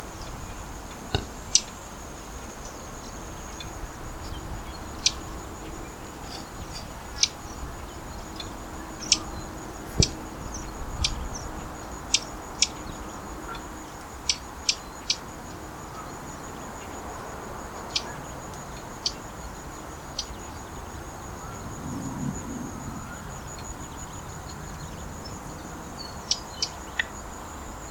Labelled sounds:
Dusky Warbler (Phylloscopus fuscatus)
- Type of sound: call
- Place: Lat Krabang, Thailand
- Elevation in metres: 0
- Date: 2019-11-26 08:30